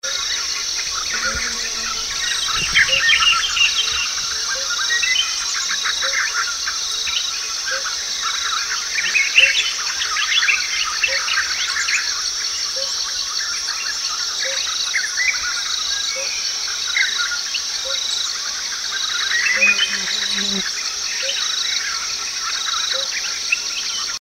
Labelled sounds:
Yellow-billed Barbet (Trachyphonus purpuratus)
- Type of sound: song
- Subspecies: purpuratus
- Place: Road from Nyasoso to Tombel, Cameroon
- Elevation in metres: 1000
- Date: 2012-04-01
- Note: singing from the edge of a forest patch next to the road